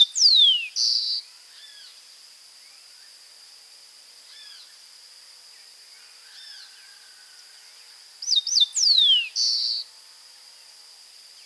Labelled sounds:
Rufous-collared Sparrow (Zonotrichia capensis)
- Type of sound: song